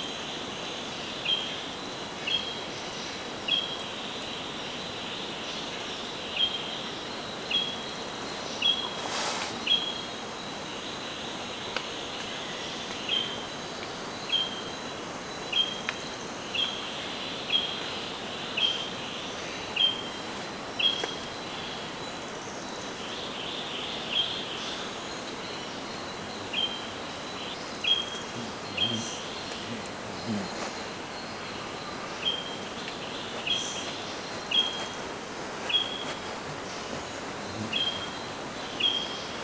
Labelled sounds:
Olive Sunbird (Cyanomitra olivacea)
- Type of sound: call